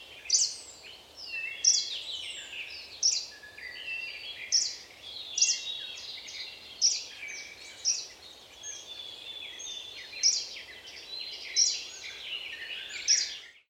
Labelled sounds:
Greenish Warbler (Phylloscopus trochiloides)
- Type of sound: call
- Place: Gorod Severoural'sk, Sverdlovskaya oblast', Russian Federation
- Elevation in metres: 300
- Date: 2018-06-12 05:00